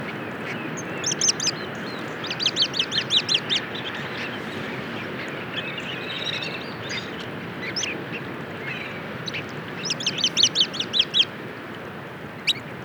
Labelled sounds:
Sanderling (Calidris alba)
- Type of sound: call, aggression
- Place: Boulmer, Northumberland, England, United Kingdom
- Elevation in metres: 0
- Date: 2022-02-09 11:00